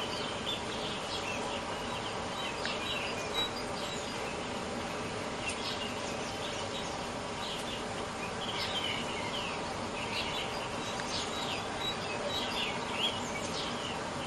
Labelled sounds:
Song Thrush (Turdus philomelos)
- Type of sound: song